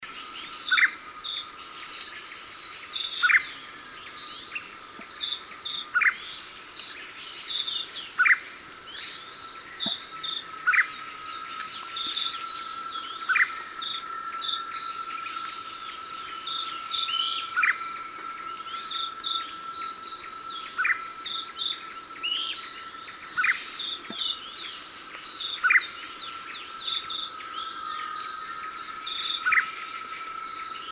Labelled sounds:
Long-billed Wren (Cantorchilus longirostris)
- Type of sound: call
- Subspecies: bahiae
- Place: Jeremoabo, BA. Fazenda Estreito, Brazil
- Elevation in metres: 280
- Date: 2004-03-25 17:25
- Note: Shallow canyon with caatinga arbórea